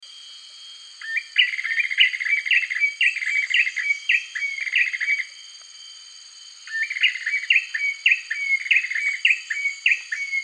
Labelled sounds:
Rufous-tailed Tailorbird (Orthotomus sericeus)
- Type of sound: song
- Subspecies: hesperius
- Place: Johor, Panti Forest Reserve, Bunker Trail, c.1km, Malaysia
- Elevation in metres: 30
- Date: 2013-03-23 08:27